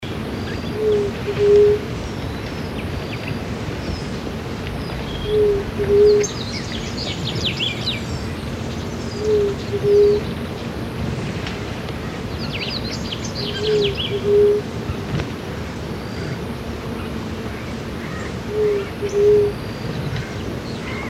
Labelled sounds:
Yungas Dove (Leptotila megalura)
- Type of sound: song
- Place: Chuquisaca: Cerro Palmarcito, Bolivia
- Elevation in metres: 2450
- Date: 1995-03-14
- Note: Deciduous grove. Ref.: NK CVIIA 200-215